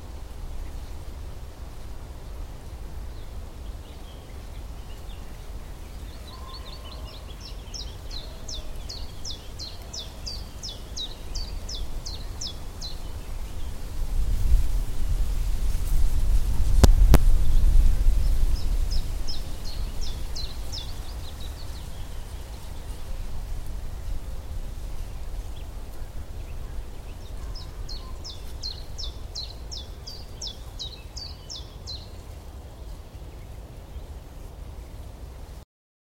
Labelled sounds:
Common Chiffchaff (Phylloscopus collybita)
- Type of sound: song